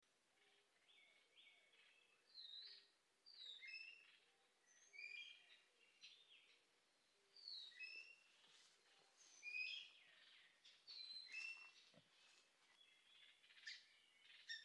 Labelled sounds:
Red-billed Blue Magpie (Urocissa erythroryncha)
- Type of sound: call
- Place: Haiwan Forest Park, Fengxian, Shanghai, China
- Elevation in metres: 0
- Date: 2020-05-24 08:19